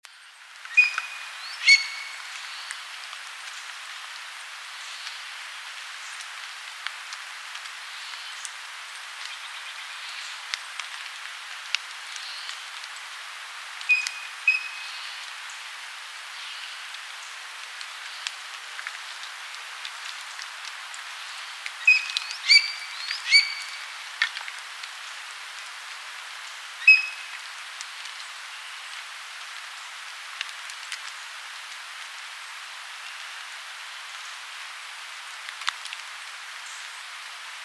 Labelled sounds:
Steller's Jay (Cyanocitta stelleri)
- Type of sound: call, imitation, mimicry/imitation
- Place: Wildwood Newberry Trailhead, Forest Park, Portland, Multnomah County, Oregon, United States
- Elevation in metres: 220
- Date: 2020-01-19 08:44